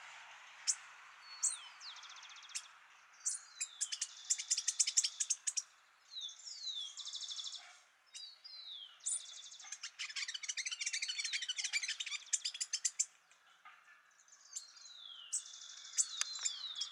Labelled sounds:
Scarlet-bellied Mountain Tanager (Anisognathus igniventris)
- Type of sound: call
- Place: Tenjo, Cundinamarca, Colombia
- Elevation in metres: 2600
- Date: 2013-08-30 10:47